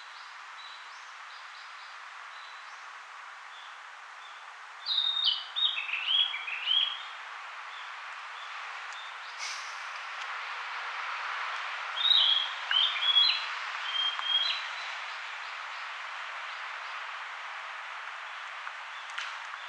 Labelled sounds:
Narcissus Flycatcher (Ficedula narcissina)
- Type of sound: song